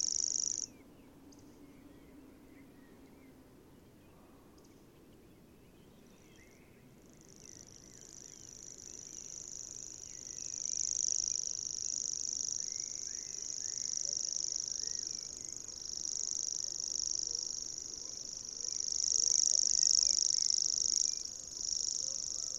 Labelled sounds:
Common Grasshopper Warbler (Locustella naevia)
- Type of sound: song